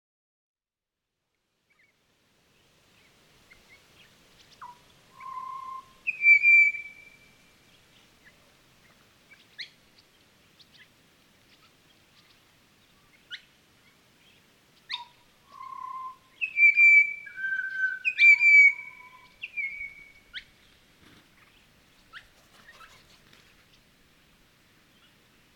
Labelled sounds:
Pied Butcherbird (Cracticus nigrogularis)
- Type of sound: song
- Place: Australia Longreach, Queensland, Australia
- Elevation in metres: 190
- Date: 2013-05-01 07:30